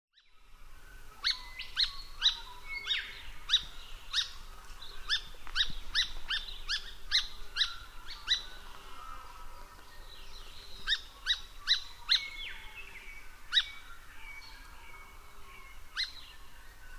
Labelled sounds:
Fuscous Honeyeater (Ptilotula fusca)
- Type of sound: call
- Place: Bendigo area, Victoria, Australia
- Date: 2023-10-29 07:00